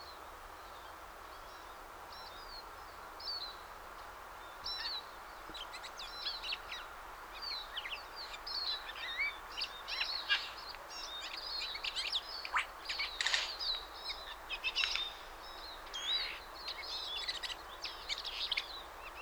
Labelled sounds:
Eurasian Jay (Garrulus glandarius)